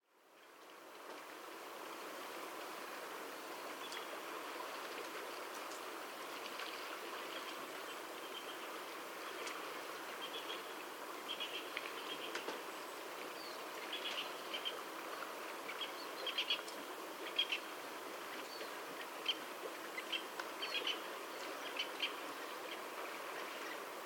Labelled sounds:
Grey-headed Woodpecker (Picus canus)
- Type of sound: alarm call, call, flight call
- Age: juvenile, uncertain
- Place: Hällögern; Västerbotten, Sweden
- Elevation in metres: 0
- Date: 2021-09-28 09:00
- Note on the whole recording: Calling bird, in flight and perched